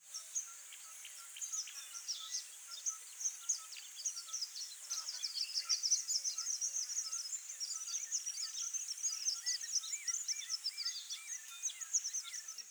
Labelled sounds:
Short-winged Cisticola (Cisticola brachypterus)
- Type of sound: call
- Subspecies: brachypterus
- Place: Shai Hills Reserve (south), Greater Accra Region, Ghana
- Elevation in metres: 80
- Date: 2018-06-03 10:00
- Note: Small group (family party?) in flight and chasing one another in tree tops, ca. 6 birds. Same as XC418540